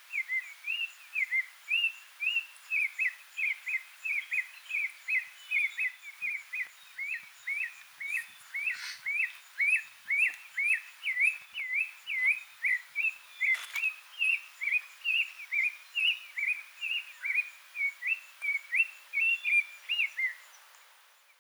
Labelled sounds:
African Thrush (Turdus pelios)
- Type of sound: song